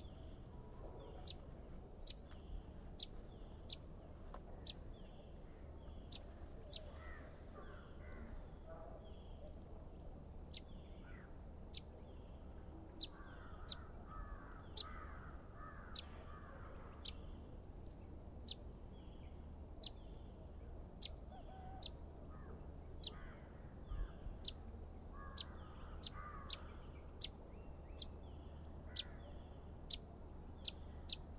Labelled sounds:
Tickell's Leaf Warbler (Phylloscopus affinis)
- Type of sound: call